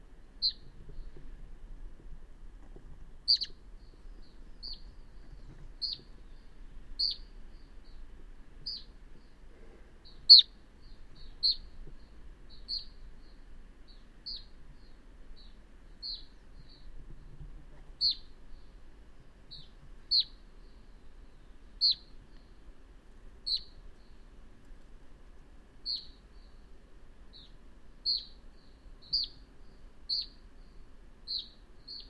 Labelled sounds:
Canyon Wren (Catherpes mexicanus)
- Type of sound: call
- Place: canyon del sabino Santa María Tecomavaca, Santa María Tecomavaca, Oaxaca, Mexico
- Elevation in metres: 650
- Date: 2017-07-29 09:00